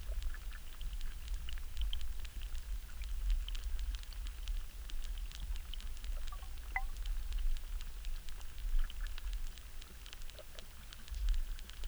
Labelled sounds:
Common Spadefoot (Pelobates fuscus)
- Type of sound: advertisement call